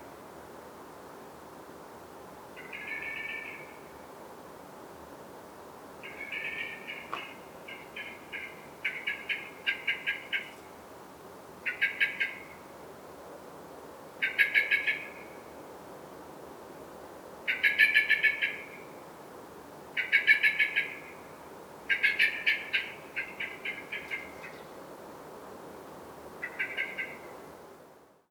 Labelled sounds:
Common Blackbird (Turdus merula)
- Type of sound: alarm call